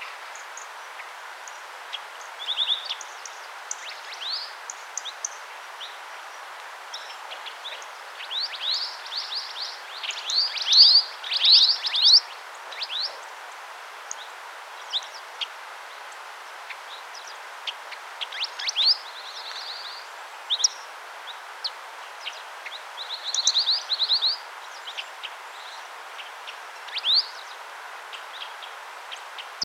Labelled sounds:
Long-tailed Minivet (Pericrocotus ethologus)
- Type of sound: call